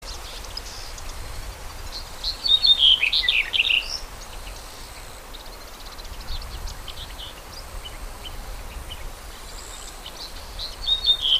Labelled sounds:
Black-headed Bunting (Emberiza melanocephala)
- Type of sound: song
- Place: Tasburun, Iğdır Province, Turkey
- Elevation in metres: 850
- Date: 2013-06-28 10:00